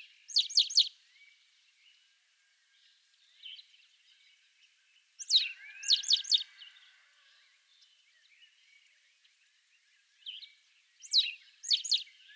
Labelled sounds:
Rusty Sparrow (Aimophila rufescens)
- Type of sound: song